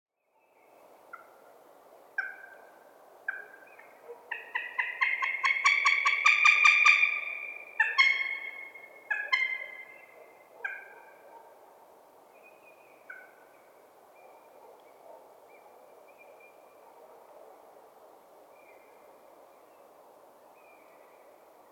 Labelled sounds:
Northern Goshawk (Accipiter gentilis)
- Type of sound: call, song
- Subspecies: gentilis
- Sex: male
- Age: adult
- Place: Gmina Kampinos (near Kampinos), warszawski zachodni, mazowieckie, Poland
- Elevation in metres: 90
- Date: 2021-03-04 7:00